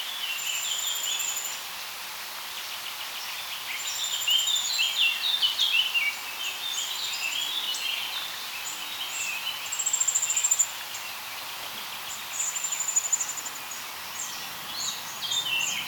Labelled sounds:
Eurasian Wryneck (Jynx torquilla)
- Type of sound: begging call
- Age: juvenile
- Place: Ivanja Reka, City of Zagreb, Croatia
- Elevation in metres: 100
- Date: 2023-06-25 10:00